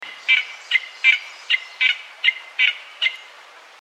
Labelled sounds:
Crested Drongo (Dicrurus forficatus)
- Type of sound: call
- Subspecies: forficatus
- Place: Ifaty (Mossa park), ca 26 km N of Toliara, Toliara Prov., Madagascar
- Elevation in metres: 20
- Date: 2010-11-06 9:07